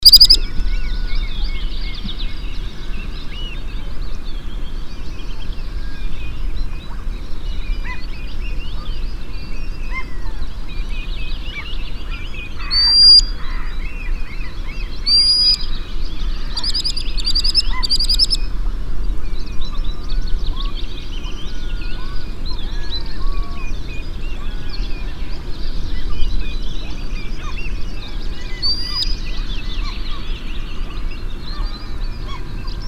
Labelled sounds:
Common Sandpiper (Actitis hypoleucos)
- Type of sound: call, song
- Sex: female, male
- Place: Dervaig, Argyll and Bute, Scotland, United Kingdom
- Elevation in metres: 0
- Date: 2009-04-26 08:51
- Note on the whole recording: Common sandpiper soundscape ... parabolic ... pair calling